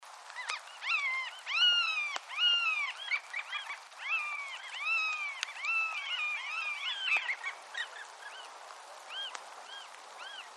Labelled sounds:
Long-tailed Jaeger (Stercorarius longicaudus)
- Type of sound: call
- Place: Sushana Ridge, Alaska, United States
- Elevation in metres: 1200
- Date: 2012-06-12 03:27
- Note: A short section of calls. Open, sub-alpine wet tundra habitat with intermittent tors